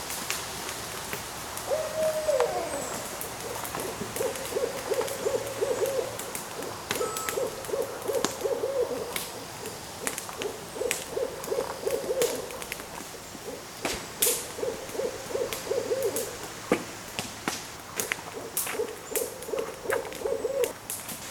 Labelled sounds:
Barred Owl (Strix varia)
- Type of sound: autos, campers & campfire
- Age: adult
- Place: WSP Homestead, Wyalusing (near Prairie du Chien), Crawford County, Wisconsin, United States
- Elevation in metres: 340
- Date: 2019-08-25 11:30
- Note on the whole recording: Mixed evergreen and deciduous forest on bluff above WI and MS rivers confluence. Barred owls calling from 9 meter elevation. Diurnal calls consisting of Inspection 1 phrase calls x 9 instances, 2 phrase territorial calls duets and multi duets of caterwauls. Equipment: Sony ICD-AX412. Recording trimmed and edited with Audacity FW